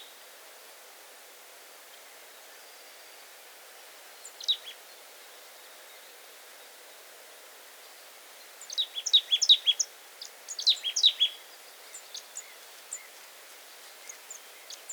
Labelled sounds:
Marsh Tit (Poecile palustris)
- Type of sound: song